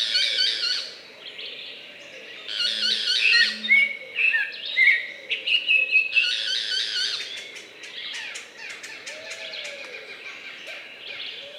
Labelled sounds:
Red-crowned Ant Tanager (Habia rubica)